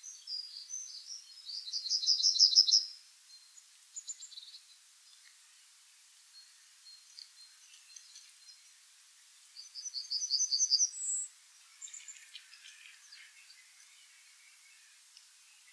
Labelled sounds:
Yellowhammer (Emberiza citrinella)
- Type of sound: song